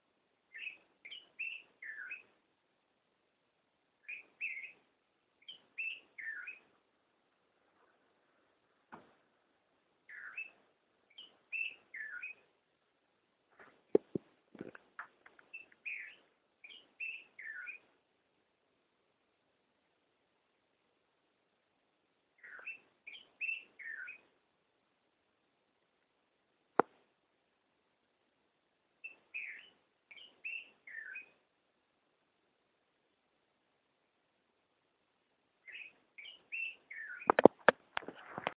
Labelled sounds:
White-spectacled Bulbul (Pycnonotus xanthopygos)
- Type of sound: song